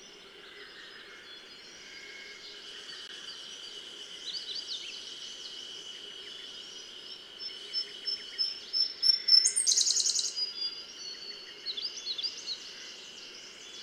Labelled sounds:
Indian Blue Robin (Larvivora brunnea)
- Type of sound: song